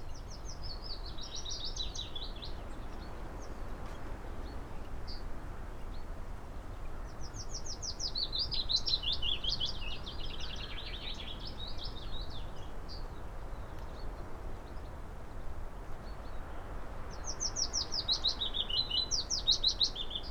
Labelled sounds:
Willow Warbler (Phylloscopus trochilus)
- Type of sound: song